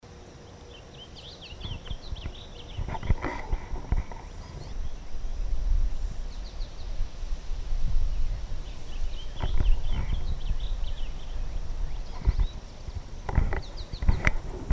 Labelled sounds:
Blue Grosbeak (Passerina caerulea)
- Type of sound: song
- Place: Spindletop Farm, United States
- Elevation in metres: 280
- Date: 2015-06-27 09:00